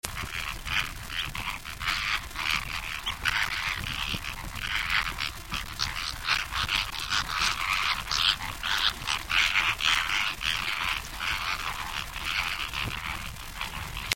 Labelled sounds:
Greater Flamingo (Phoenicopterus roseus)
- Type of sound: call
- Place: Walvis Bay Salt Pans, Namibia
- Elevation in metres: 0
- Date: 2009-11-12 09:55